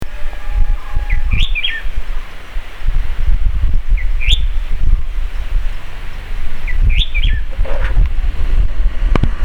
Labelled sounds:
Red-whiskered Bulbul (Pycnonotus jocosus)
- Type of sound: song
- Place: Gokul, Koyna, Maharashtra, India
- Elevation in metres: 800
- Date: 2013-02-21 08:00